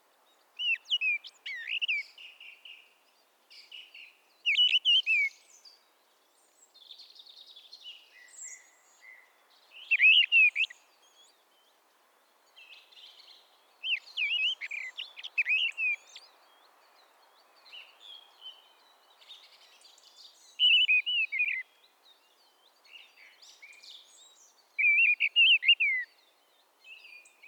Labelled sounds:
Mistle Thrush (Turdus viscivorus)
- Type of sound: song